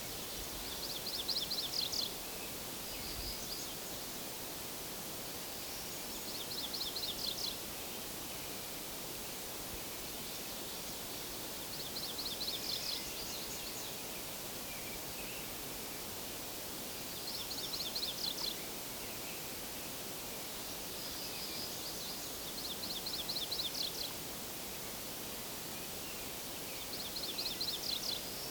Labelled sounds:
MacGillivray's Warbler (Geothlypis tolmiei)
- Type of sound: song
- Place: Winona Lake GNP, Flathead County, Montana, United States
- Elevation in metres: 1100
- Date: 2017-06-17 12:37